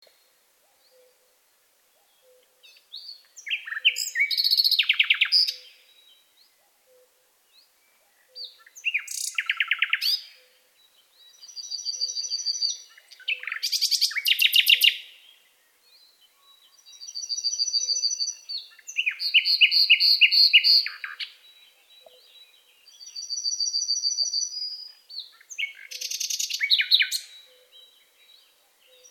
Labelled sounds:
Common Nightingale (Luscinia megarhynchos)
- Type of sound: song
- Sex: male
- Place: Sopron, Sopron–Fertődi, Gyor-Moson-Sopron, Hungary
- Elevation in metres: 10
- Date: 2018-05-09 09:30